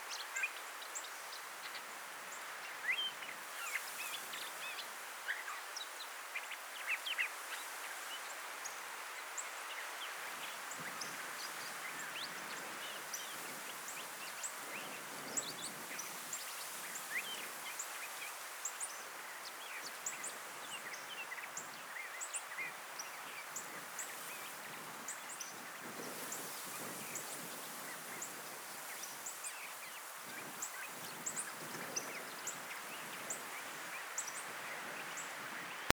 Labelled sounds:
Curve-billed Thrasher (Toxostoma curvirostre)
- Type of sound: song